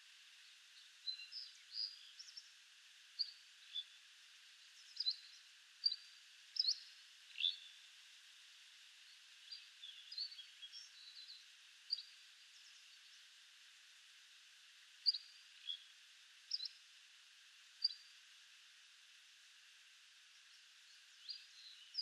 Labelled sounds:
American Dusky Flycatcher (Empidonax oberholseri)